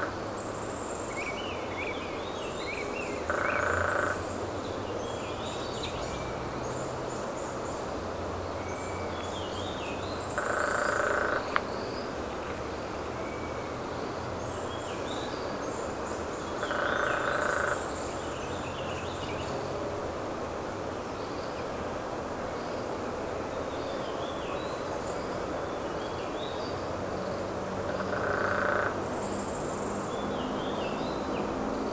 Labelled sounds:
Bronze-winged Woodpecker (Colaptes aeruginosus)
- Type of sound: call